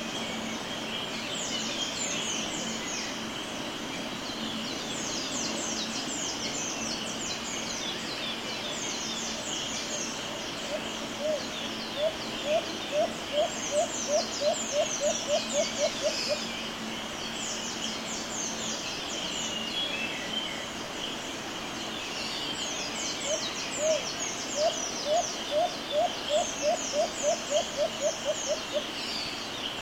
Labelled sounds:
White-eared Brown Dove (Phapitreron leucotis)
- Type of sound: song